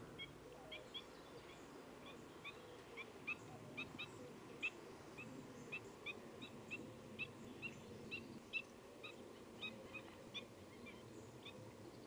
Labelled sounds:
Black-winged Stilt (Himantopus himantopus)
- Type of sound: call
- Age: adult
- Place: Sougéal, Ille-et-Vilaine, Bretagne, France
- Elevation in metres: 0
- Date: 2023-07-26 08:54